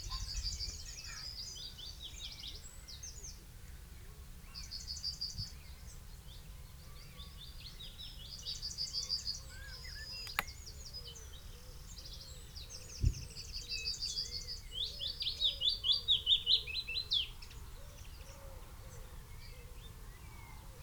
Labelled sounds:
Willow Warbler (Phylloscopus trochilus)